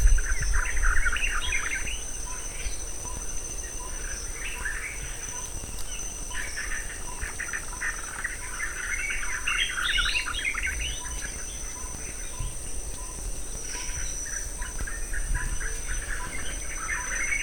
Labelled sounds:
Western Nicator (Nicator chloris)
- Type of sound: song